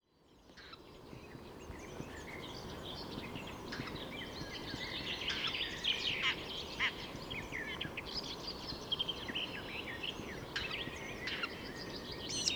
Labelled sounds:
Red-backed Shrike (Lanius collurio)
- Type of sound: call, song
- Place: Sandemar, Sweden
- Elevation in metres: 10
- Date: 2023-05-18 09:00